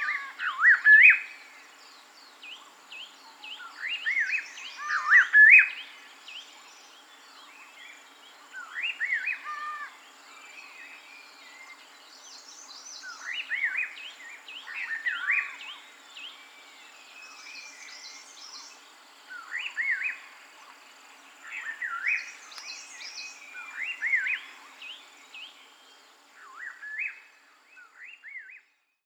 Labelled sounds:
Silver-eared Laughingthrush (Trochalopteron melanostigma)
- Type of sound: song